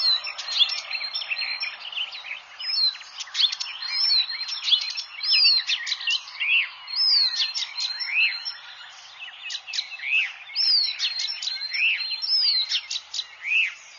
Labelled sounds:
Blyth's Reed Warbler (Acrocephalus dumetorum)